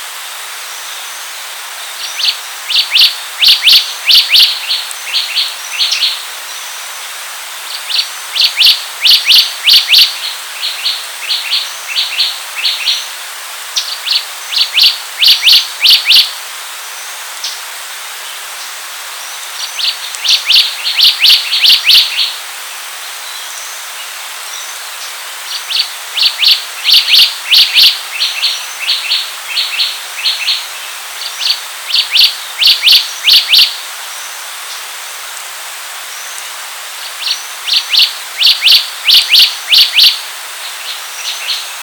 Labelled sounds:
Evergreen Forest Warbler (Bradypterus lopezi)
- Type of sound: song